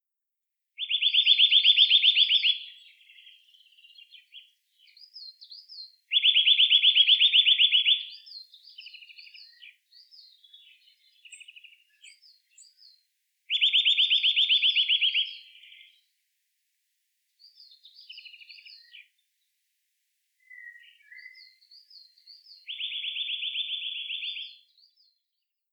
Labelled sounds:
Eurasian Nuthatch (Sitta europaea)
- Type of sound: song
- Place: Frankenbourg, Neubois, Bas-Rhin, Alsace, France
- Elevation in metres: 700
- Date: 2015-04-07 17:03